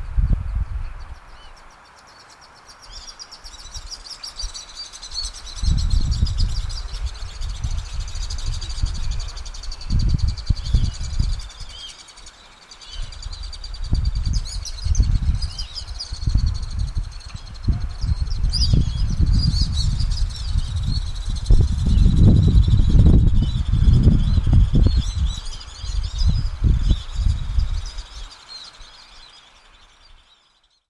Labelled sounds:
Alpine Swift (Tachymarptis melba)
- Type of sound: call